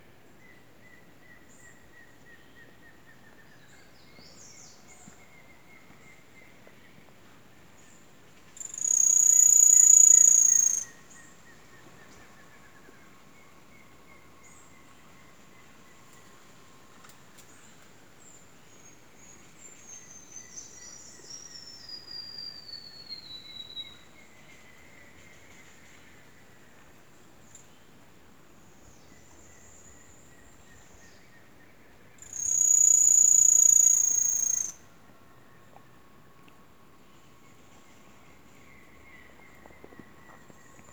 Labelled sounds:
Ochre-collared Piculet (Picumnus temminckii)
- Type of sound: song
- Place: Complejo Don Rodolfo/Cerro Santa Ana - Misiones, Argentina
- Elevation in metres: 300
- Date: 2017-07-20 09:00
- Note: Individuo vocalizando en un sector de vegetaciónde baja altura al costado del camino de acceso al Complejo don Rodolfo